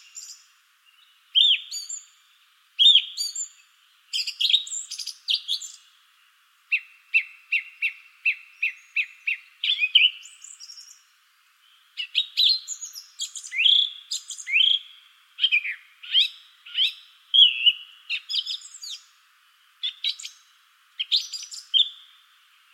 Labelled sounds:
Song Thrush (Turdus philomelos)
- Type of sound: song